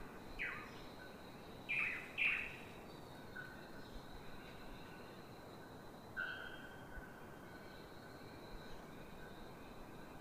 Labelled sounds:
Bare-throated Bellbird (Procnias nudicollis)
- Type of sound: song